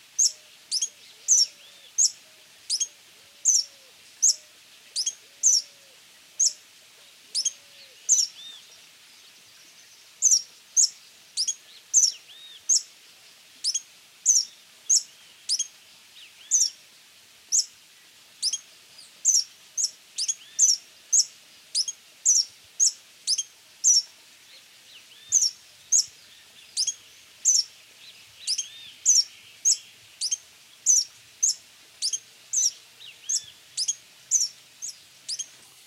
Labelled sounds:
Scale-throated Hermit (Phaethornis eurynome)
- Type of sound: song